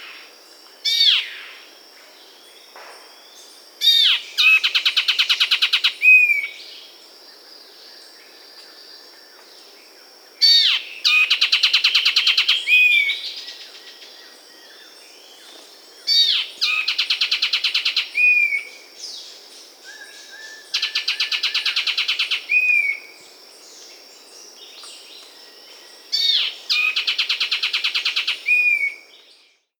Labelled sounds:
Tawny-faced Gnatwren (Microbates cinereiventris)
- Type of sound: call
- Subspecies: hormotus
- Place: Reserva Natural La Isla Escondida, Orito, Putumayo, Colombia
- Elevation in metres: 850
- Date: 2018-12-31 07:30